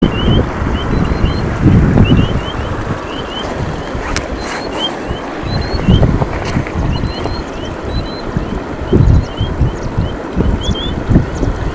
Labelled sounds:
Grey-tailed Tattler (Tringa brevipes)
- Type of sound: alarm call
- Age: juvenile
- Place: Momskiy Natsional'nyy Ulus, Sakha Republic, Russian Federation
- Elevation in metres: 1200
- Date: 2021-06-27 20:00